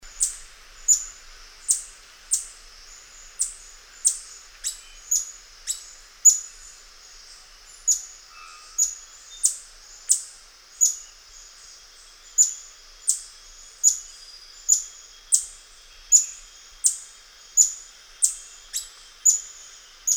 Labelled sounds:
Violet Sabrewing (Campylopterus hemileucurus)
- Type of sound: song
- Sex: male
- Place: Santa Elena Reserve, Guanacaste, Costa Rica
- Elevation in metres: 1700
- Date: 2013-05-28 13:59
- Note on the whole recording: Several males were singing incessantly in close vicinity